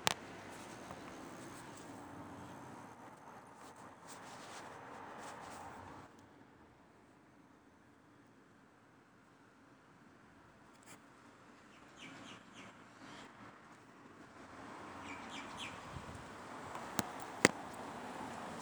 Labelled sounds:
Common Myna (Acridotheres tristis)
- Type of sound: song